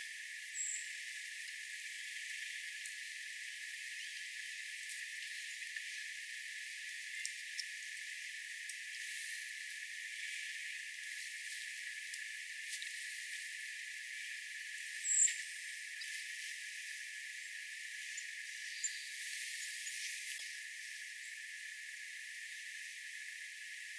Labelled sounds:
Eurasian Treecreeper (Certhia familiaris)
- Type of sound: call